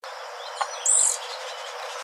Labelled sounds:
Velvet-purple Coronet (Boissonneaua jardini)
- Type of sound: call
- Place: Distrito Metropolitano de Quito, Pichincha, Ecuador
- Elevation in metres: 1900
- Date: 2014-07-08 10:30